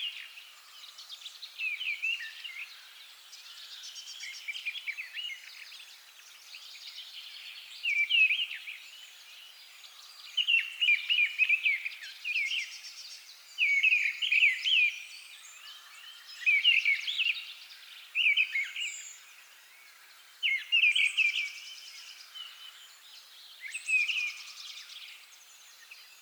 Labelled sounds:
Mistle Thrush (Turdus viscivorus)
- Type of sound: song